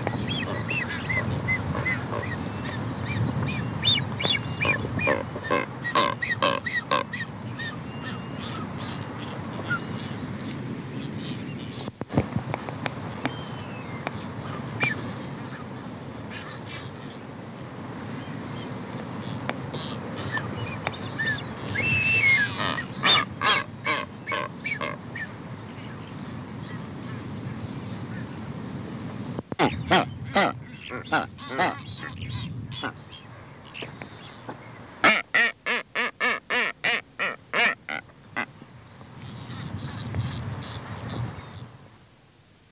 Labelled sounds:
Waved Albatross (Phoebastria irrorata)
- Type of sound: call